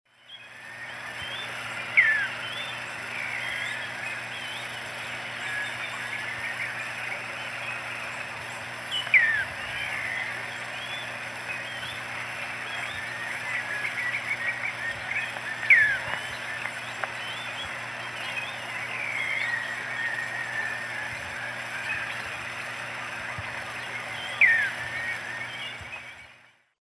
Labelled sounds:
Large Elaenia (Elaenia spectabilis)
- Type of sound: call
- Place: Loreto: 3 km SE of Jeberos, Peru
- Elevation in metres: 165